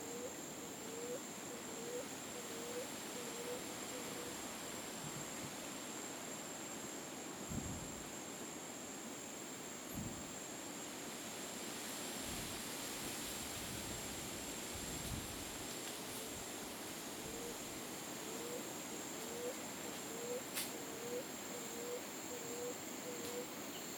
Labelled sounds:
Pacific Emerald Dove (Chalcophaps longirostris)
- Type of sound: call